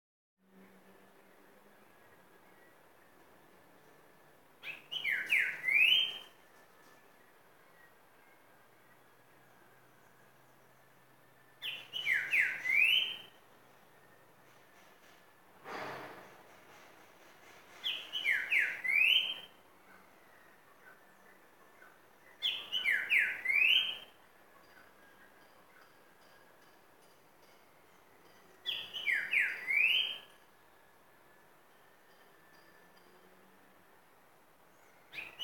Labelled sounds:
Cinnamon-bellied Saltator (Saltator grandis)
- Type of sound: song
- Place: Santa Ana, Santa Ana., El Salvador
- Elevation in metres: 750
- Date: 2016-06-15 09:30